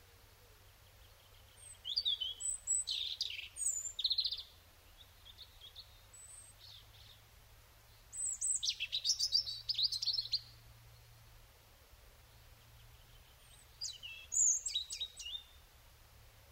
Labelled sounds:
European Robin (Erithacus rubecula)
- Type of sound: song